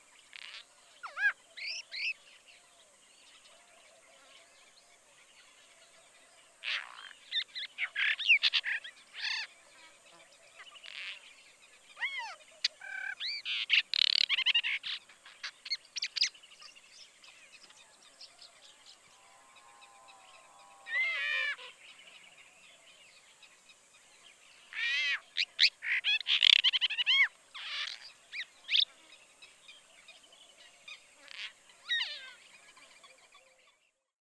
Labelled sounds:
Brahminy Starling (Sturnia pagodarum)
- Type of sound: Song